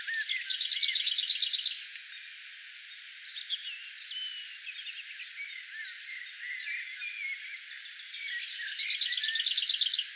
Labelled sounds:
Lesser Whitethroat (Curruca curruca)
- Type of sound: song
- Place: Gmina Krasiczyn (near Olszany), przemyski, Województwo podkarpackie, Poland
- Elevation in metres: 260
- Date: 2019-06-01 10:30